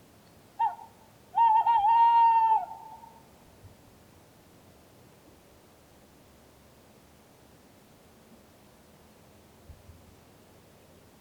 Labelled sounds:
Tawny Owl (Strix aluco)
- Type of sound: song
- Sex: male
- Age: adult
- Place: Gmina Chełmiec (near Chełmiec), nowosądecki, Lesser Poland Voivodeship, Poland
- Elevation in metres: 480
- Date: 2022-03-15 22:00